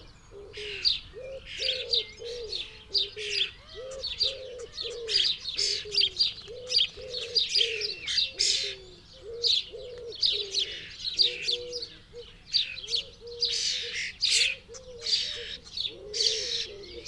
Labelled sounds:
Common Starling (Sturnus vulgaris)